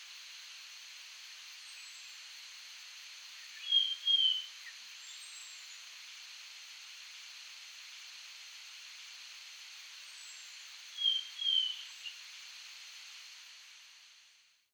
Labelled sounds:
Green Hylia (Hylia prasina)
- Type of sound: song